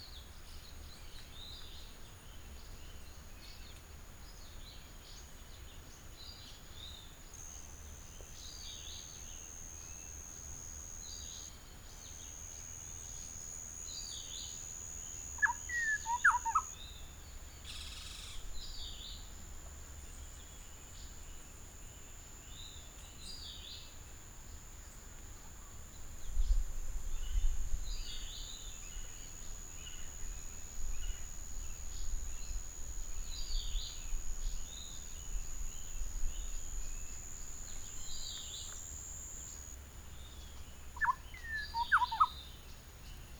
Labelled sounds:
Black-bellied Wren (Pheugopedius fasciatoventris)
- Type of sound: song